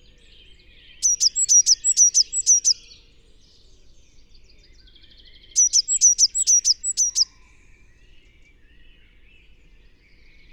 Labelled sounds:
Eurasian Blue Tit (Cyanistes caeruleus)
- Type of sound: call